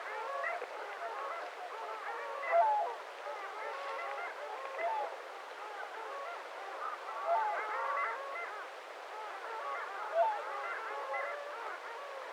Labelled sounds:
Long-tailed Duck (Clangula hyemalis)
- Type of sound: call
- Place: Gedser, Kroghage, Denmark
- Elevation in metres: 0
- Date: 2011-03-06 18:58